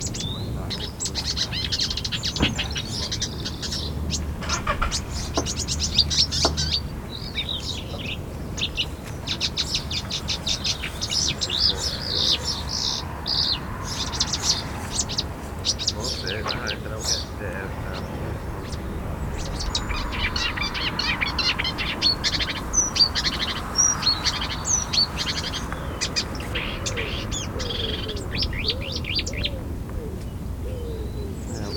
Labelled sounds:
Marsh Warbler (Acrocephalus palustris)
- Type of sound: song
- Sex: male
- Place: Great Britain (near Kilnsea), East Riding of Yorkshire, England, United Kingdom
- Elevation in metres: 0
- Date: 2021-06-03 11:30
- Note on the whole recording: Found and heard earlier same morning. Not seen well by observers to this point - brief flicking views only. Amplified slightly